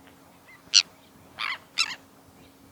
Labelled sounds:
Sandwich Tern (Thalasseus sandvicensis)
- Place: Hyères, Var, Provence-Alpes-Côte d'Azur 0 call, short call, type, France
- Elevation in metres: 3
- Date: 2017-06-18 20:00